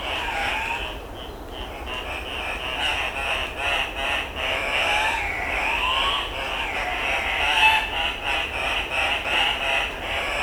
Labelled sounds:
Andean Cock-of-the-rock (Rupicola peruvianus)